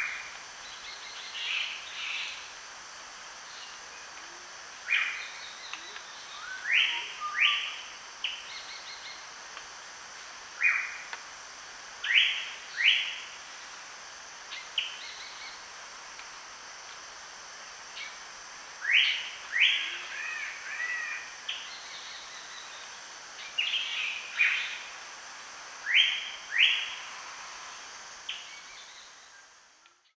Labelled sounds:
Northern Variable Pitohui (Pitohui kirhocephalus)
- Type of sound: call